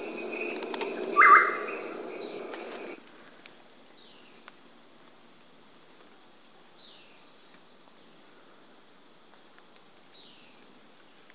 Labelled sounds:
Black-capped Tinamou (Crypturellus atrocapillus)
- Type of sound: song
- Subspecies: garleppi
- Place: Ramal do Noca, Rio Branco, Acre, Brazil
- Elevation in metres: 200
- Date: 2018-08-01 16:30